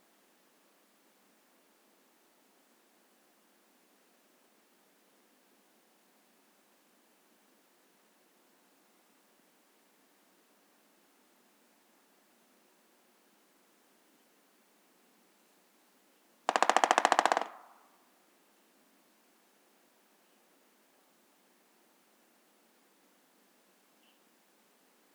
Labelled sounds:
Eurasian Three-toed Woodpecker (Picoides tridactylus)
- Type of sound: drumming